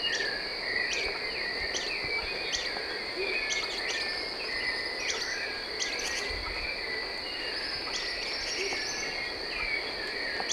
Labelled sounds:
Coopmans's Elaenia (Elaenia brachyptera)